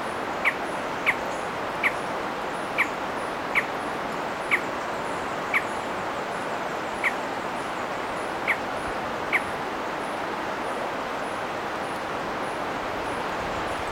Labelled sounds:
Rufous-vented Tapaculo (Scytalopus femoralis)
- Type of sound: song